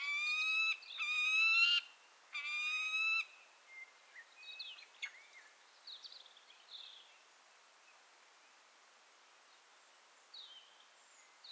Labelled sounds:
Peregrine Falcon (Falco peregrinus)
- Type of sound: call